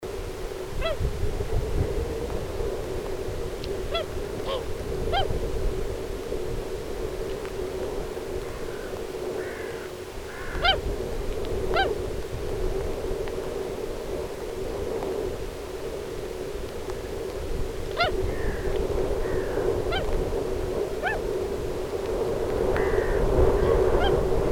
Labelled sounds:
Tundra Swan (Cygnus columbianus)
- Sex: female, male
- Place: Dąbrówka (near Kuligów), Wołomin County, Masovian Voivodeship, Poland
- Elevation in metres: 80
- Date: 2013-04-01 16:00
- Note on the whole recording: 2 + 2 birds look pairs and 2 ad an 1 im subsequently taking off